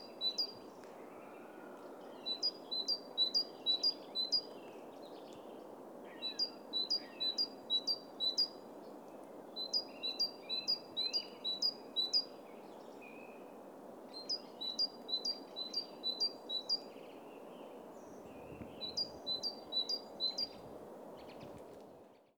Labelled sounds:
Great Tit (Parus major)
- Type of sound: song